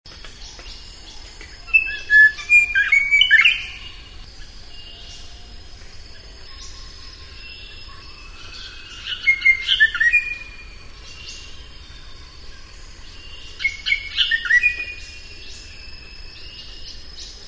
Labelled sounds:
Spotted Fantail (Rhipidura perlata)
- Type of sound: song
- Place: Kepayang, Gunung Palung National Park, West Kalimantan, Borneo, Indonesia
- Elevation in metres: 40
- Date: 2000-03-06